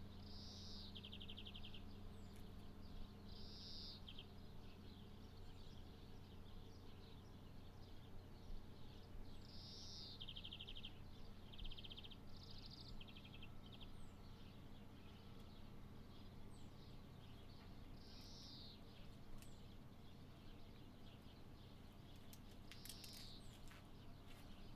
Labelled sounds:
European Greenfinch (Chloris chloris)
- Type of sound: song